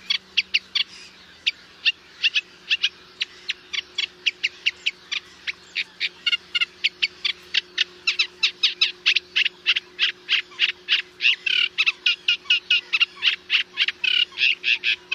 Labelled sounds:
African Reed Warbler (Acrocephalus baeticatus)
- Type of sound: song